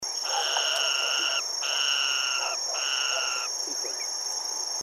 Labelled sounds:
Ocellated Crake (Micropygia schomburgkii)
- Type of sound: call
- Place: Moyobamba, Moyobamba Province, San Martin, Peru
- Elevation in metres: 850
- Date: 2015-07-23 18:00